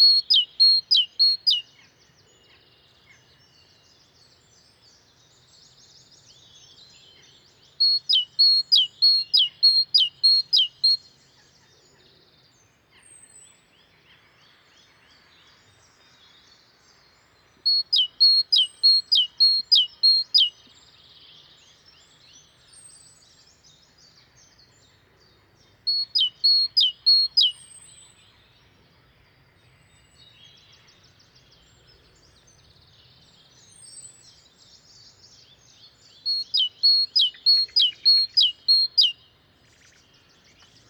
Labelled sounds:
Great Tit (Parus major)
- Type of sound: song